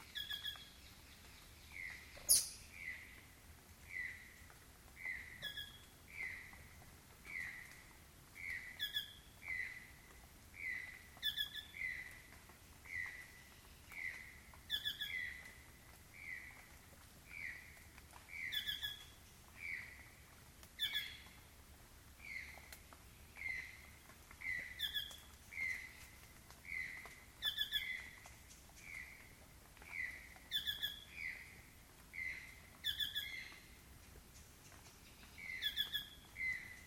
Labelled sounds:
Boa Nova Tapaculo (Scytalopus gonzagai)
- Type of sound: call